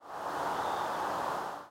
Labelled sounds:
Water Rail (Rallus aquaticus)
- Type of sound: flight call, nocturnal flight call
- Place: Arrondissement Halle-Vilvoorde (near Linkebeek), Vlaams-Brabant, Vlaams Gewest, Belgium
- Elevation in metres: 40
- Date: 2022-11-18 03:30